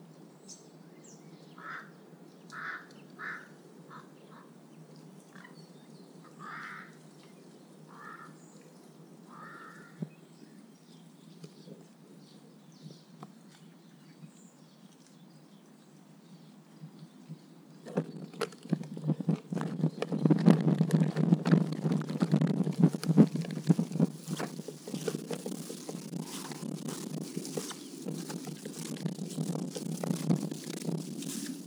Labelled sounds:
Carrion Crow (Corvus corone)